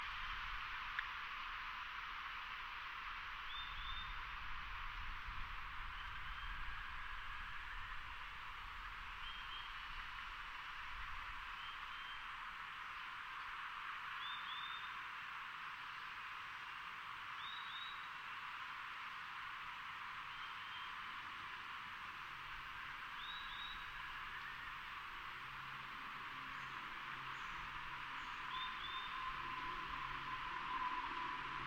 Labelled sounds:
Yellow-crowned Euphonia (Euphonia luteicapilla)
- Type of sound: call
- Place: Barro Colorado Nature Monument, Colón, Panama
- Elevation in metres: 50
- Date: 2015-03-09 08:30
- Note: Two-note calls at two pitches, possibly call and response between two individuals? Higher pitched calls at 0:03, 0:14, 0:17, 0:23 & 0:28, lower pitched calls at 0:06, 0:09, 0:11 etc. Poor recording, filtered to reduce wind noise. Recorded in 60 year-old secondary forest. Recorded on two separate days at the same site, at approximately the same time of day